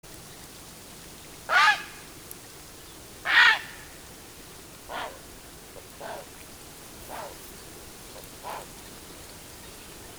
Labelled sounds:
Grey Heron (Ardea cinerea)
- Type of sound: flight call
- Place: Staroye Kotyakovo, Batyrevskiy rayon, Chuvash Republic, Russian Federation
- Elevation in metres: 170
- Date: 2014-07-24 04:30